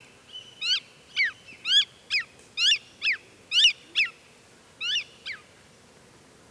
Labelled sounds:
Pacific Baza (Aviceda subcristata)
- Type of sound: flight call
- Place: Mareeba Wetland Reserve, Queensland, Australia
- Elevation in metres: 400
- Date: 2009-09-08 09:00